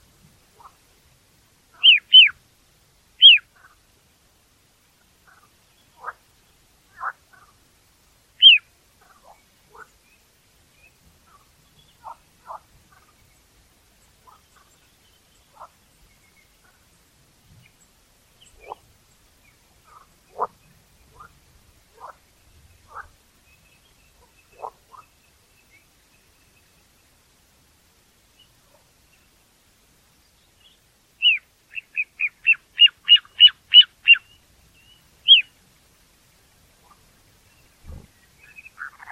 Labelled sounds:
Little Ringed Plover (Charadrius dubius)